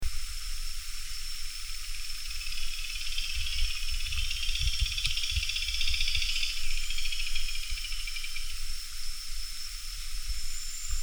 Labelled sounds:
Squirrel Cuckoo (Piaya cayana)
- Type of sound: bill snapping
- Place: Monte Alegre, Telêmaco Borba, Paraná, Brazil
- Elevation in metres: 850
- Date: 2012-03-24 06:00
- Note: FNJV 29461 - Casa da Floresta